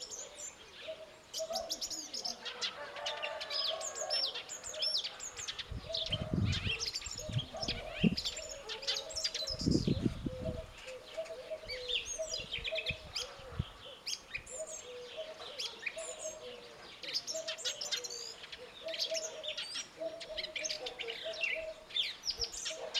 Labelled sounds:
Song Thrush (Turdus philomelos)
- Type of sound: song